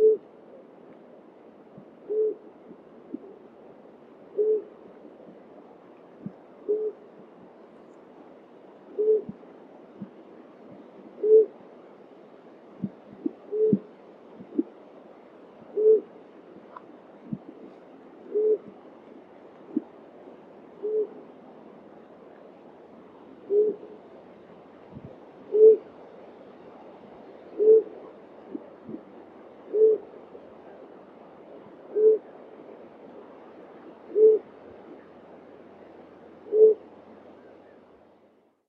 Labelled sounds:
Flammulated Owl (Psiloscops flammeolus)
- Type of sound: song